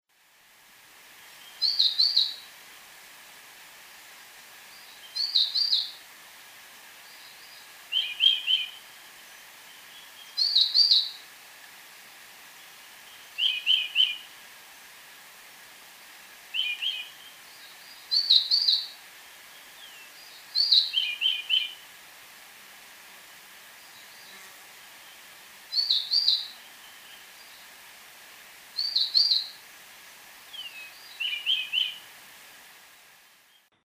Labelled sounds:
Orange-bellied Euphonia (Euphonia xanthogaster)
- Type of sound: song
- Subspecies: quitensis
- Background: Golden-rumped Euphonia (faint)
- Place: Pichincha: 1-4 km SSW of Tandayapa, Ecuador
- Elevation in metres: 1900